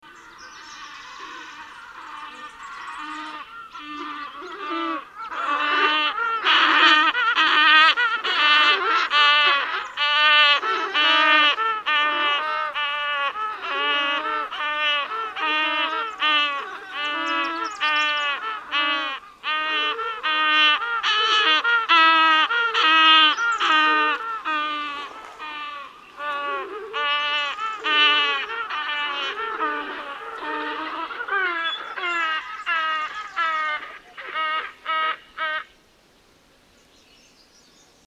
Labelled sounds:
Silvery-cheeked Hornbill (Bycanistes brevis)
- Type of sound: call
- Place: Harenna Forest, Ethiopia
- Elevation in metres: 2100
- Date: 2015-01-02 10:40